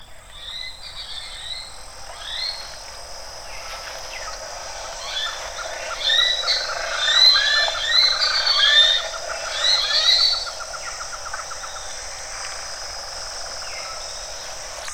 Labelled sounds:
Blackish Rail (Pardirallus nigricans)
- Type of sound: song
- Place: Manu Amazonia Lodge, Cuzco, Peru
- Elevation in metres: 200
- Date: 1995-07-01 07:00
- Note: ID certainty 100%. (Archiv. tape 29 side A track 10 seq. B)